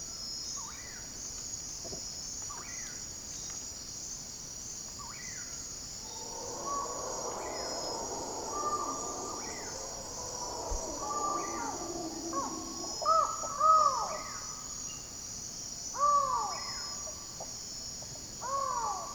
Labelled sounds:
Collared Forest Falcon (Micrastur semitorquatus)
- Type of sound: duet